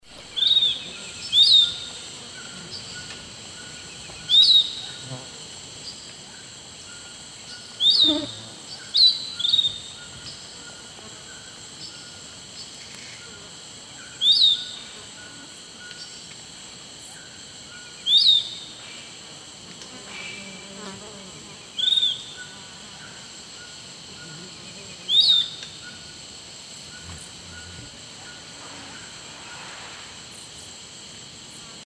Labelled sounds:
Piratic Flycatcher (Legatus leucophaius)
- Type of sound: call
- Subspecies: leucophaius
- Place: Pastaza: chacra 7 km N Canelos, Ecuador
- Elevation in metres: 700
- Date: 1996-09-17 13:00